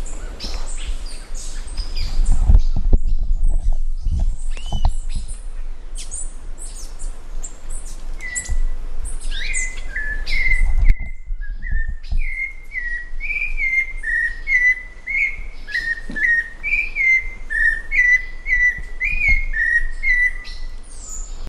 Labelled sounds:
Cocoa Thrush (Turdus fumigatus)
- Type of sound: song